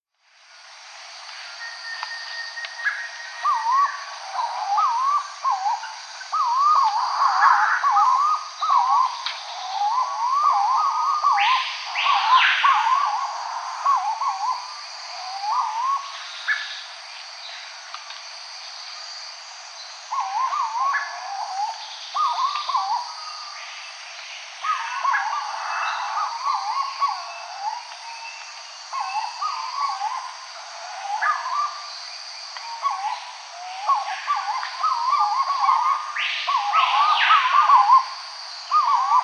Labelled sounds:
Purple-throated Fruitcrow (Querula purpurata)
- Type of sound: song
- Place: Pantiacolla Lodge, Madre de Dios, Peru
- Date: 2009-07-28 15:00
- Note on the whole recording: ID certainty 100%. (Archiv. tape 546 side A track 24 seq. A)